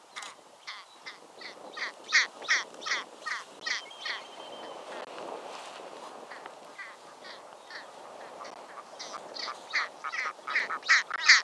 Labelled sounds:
Great Skua (Stercorarius skua)
- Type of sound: call
- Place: Eastern Region, Iceland
- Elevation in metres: 10
- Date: 2018-08-02 20:00